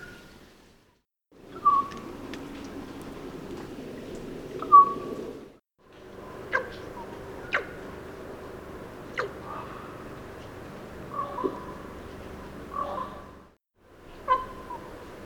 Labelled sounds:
Northern Raven (Corvus corax)
- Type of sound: call